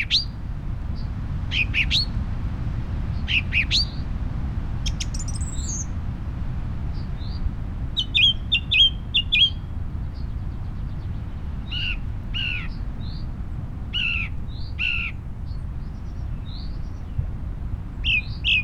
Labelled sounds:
Song Thrush (Turdus philomelos)
- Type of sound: song